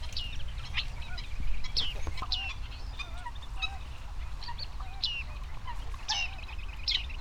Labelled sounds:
Bearded Reedling (Panurus biarmicus)
- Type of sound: call
- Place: Mas cacharel, Saintes-Maries-de-la-Mer, Bouches-du-Rhone, Provence-Alpes-Côte d'Azur, France
- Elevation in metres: 0
- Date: 2023-04-27 09:00